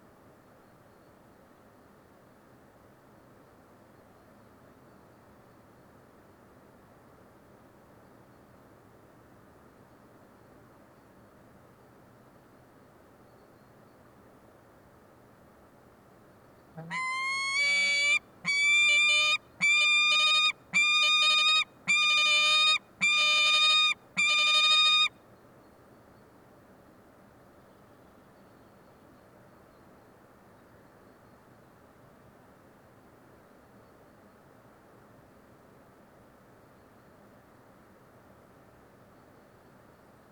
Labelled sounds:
Peregrine Falcon (Falco peregrinus)
- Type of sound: call